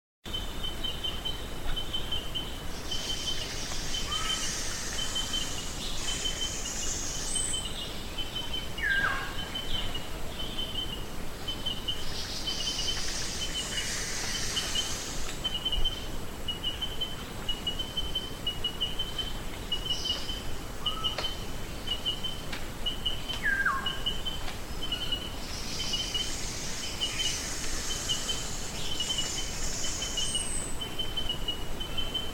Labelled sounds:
Giant Weaver (Ploceus grandis)
- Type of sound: song
- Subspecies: grandis
- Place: Monte Carmo, Sao Tome
- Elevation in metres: 130
- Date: 2013-04-30 07:00
- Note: Song uttered from near nest